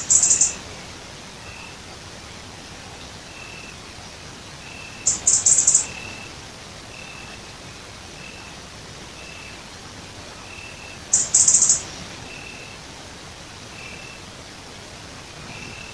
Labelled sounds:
European Robin (Erithacus rubecula)
- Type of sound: call